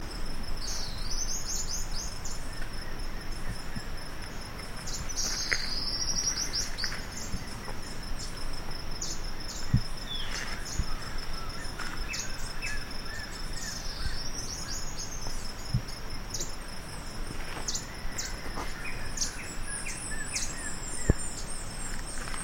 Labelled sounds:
Marble-faced Bristle Tyrant (Pogonotriccus ophthalmicus)
- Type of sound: song
- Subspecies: ophthalmicus
- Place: Reserva Forestal El Zarza, Provincia de Zamora Chinchipe, Ecuador
- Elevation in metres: 1600
- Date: 2020-01-29 09:27